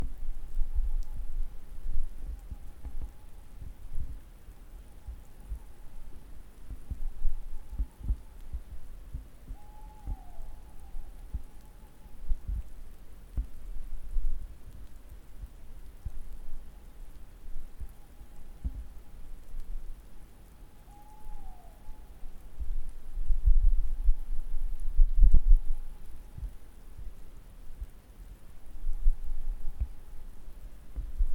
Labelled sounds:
Boreal Owl (Aegolius funereus)
- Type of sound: song
- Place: Remoray-Boujeons, Doubs, Bourgogne-Franche-Comté, France
- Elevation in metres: 900
- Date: 2021-03-16 19:30
- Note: song strix aluco 10 and 21 s